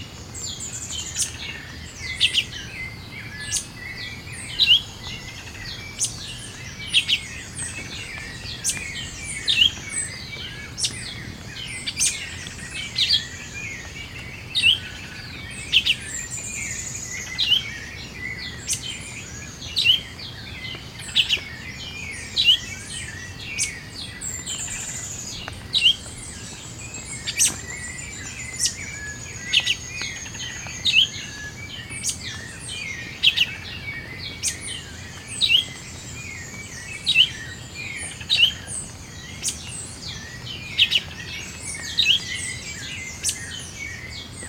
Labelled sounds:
Lemon-rumped Tanager (Ramphocelus icteronotus)
- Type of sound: dawn song